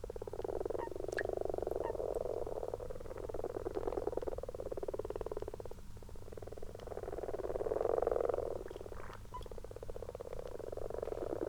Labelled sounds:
Common Frog (Rana temporaria)
- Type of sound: advertisement call